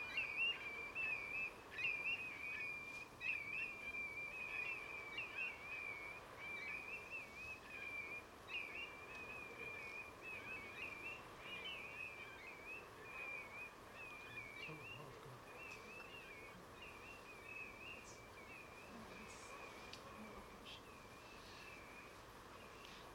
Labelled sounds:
Grey Plover (Pluvialis squatarola)
- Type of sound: nocturnal flight call